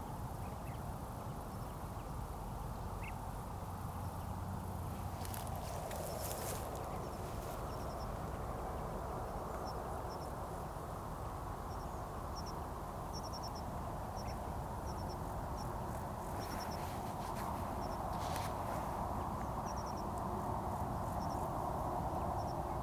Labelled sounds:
Dunnock (Prunella modularis)
- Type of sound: flight call